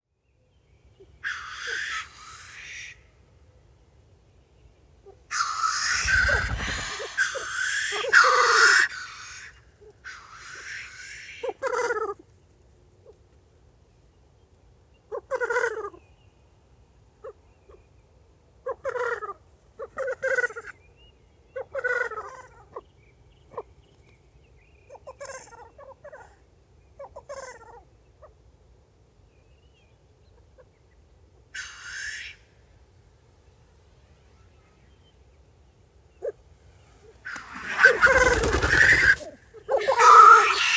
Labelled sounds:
Black Grouse (Lyrurus tetrix)
- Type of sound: song
- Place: Kåddis, Umeå, Västerbottens län, Sweden
- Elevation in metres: 60
- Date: 2023-05-29 20:00